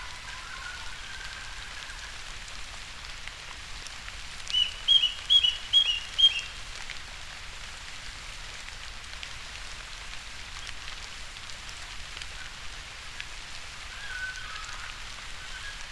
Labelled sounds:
Willis's Antbird (Cercomacroides laeta)